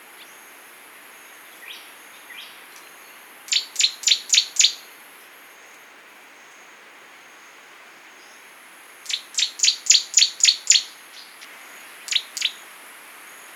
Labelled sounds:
Green-backed Camaroptera (Camaroptera brachyura)
- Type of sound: song